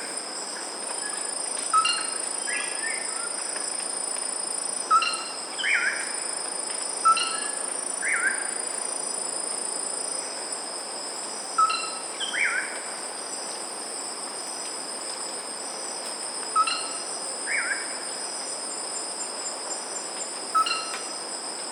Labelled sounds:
Greater Racket-tailed Drongo (Dicrurus paradiseus)
- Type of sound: song